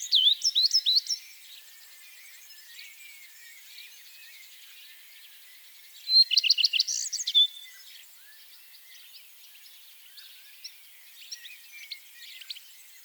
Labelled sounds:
Common Redstart (Phoenicurus phoenicurus)
- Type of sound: song